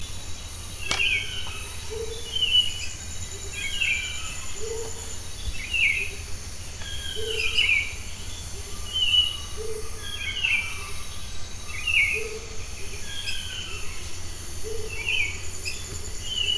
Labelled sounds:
Black-billed Thrush (Turdus ignobilis)
- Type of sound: song
- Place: CICRA, Madre de Dios, PE, Peru
- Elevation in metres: 350
- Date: 2006-09-01 05:40
- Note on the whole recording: track T1065. Certainty: 95%. Habitat: Degraded riverine forest. Weather: Overcast, humid. Perch height: 20m. Distance to observer: 15m. Id-ed by: Voice; not seen. Sex of main vocalizer: M?. Number vocalizing: 1